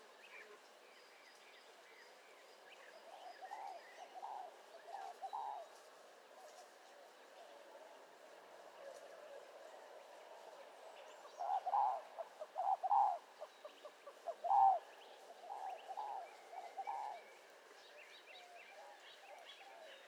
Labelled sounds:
Inca Dove (Columbina inca)